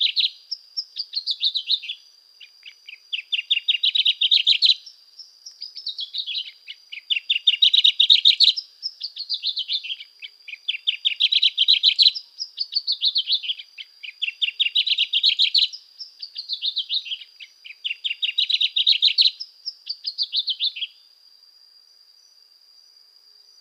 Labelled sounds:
Two-banded Warbler (Myiothlypis bivittata)